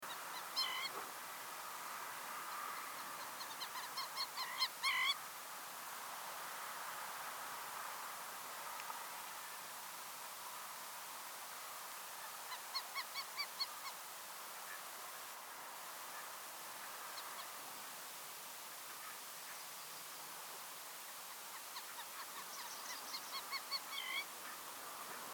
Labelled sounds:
Black-winged Lapwing (Vanellus melanopterus)
- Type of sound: call, song
- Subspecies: minor
- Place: Wakkerstroom "Lark Loop", Pixley Ka Seme Local Municipality, Eastvaal District Council, Mpumalanga, South Africa
- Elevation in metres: 1900
- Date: 2019-11-02 16:28